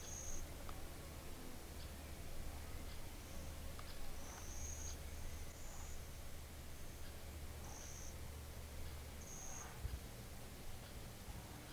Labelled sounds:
Roadside Hawk (Rupornis magnirostris)
- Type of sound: song